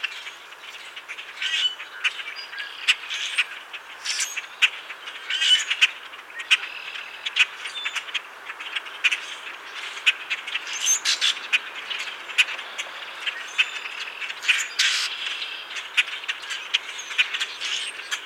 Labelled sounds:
Common Grackle (Quiscalus quiscula)